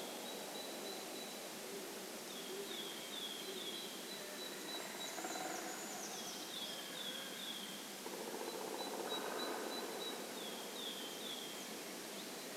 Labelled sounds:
Stock Dove (Columba oenas)